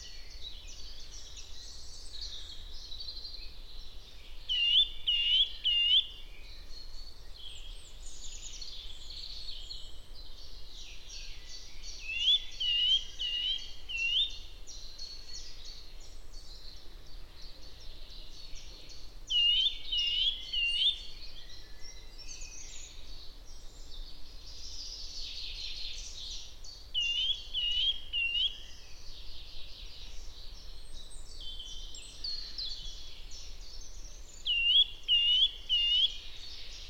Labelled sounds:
Eurasian Nuthatch (Sitta europaea)
- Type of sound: call